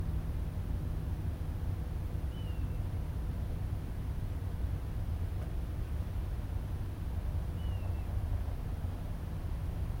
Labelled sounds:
Grey Plover (Pluvialis squatarola)
- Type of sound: nocturnal flight call
- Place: Wellerlooi, Bergen, Limburg, Netherlands
- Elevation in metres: 20
- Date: 2023-08-13 03:41